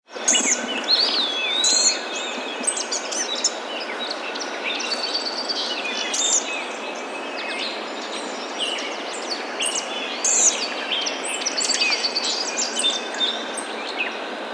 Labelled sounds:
Blue-grey Gnatcatcher (Polioptila caerulea)
- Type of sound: call, song
- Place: New York (near Lansing), Tompkins County, New York, United States
- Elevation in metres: 170
- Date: 2017-05-19 08:30
- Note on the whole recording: Natural complex song with imitations of a male that was performing with tail spread to a female about 2-5m up in open deciduous woodland at creek border that was still leafing out